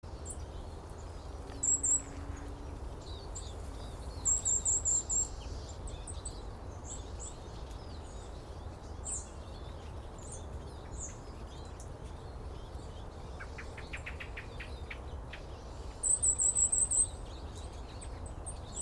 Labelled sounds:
Goldcrest (Regulus regulus)
- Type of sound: call
- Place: Cheboksary, gorod Cheboksary, Республика Чувашская - Чувашия, Russian Federation
- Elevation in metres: 190
- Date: 2013-09-23 14:00